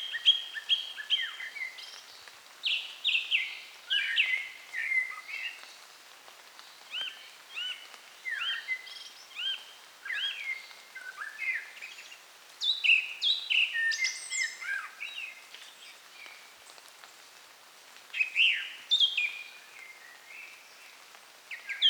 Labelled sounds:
Song Thrush (Turdus philomelos)
- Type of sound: song